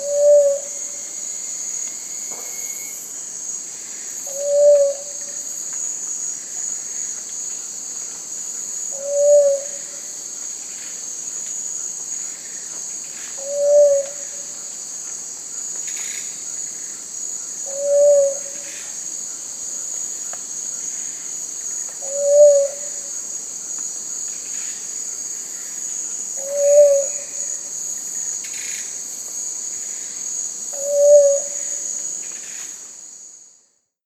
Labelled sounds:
Grey-fronted Dove (Leptotila rufaxilla)
- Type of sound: song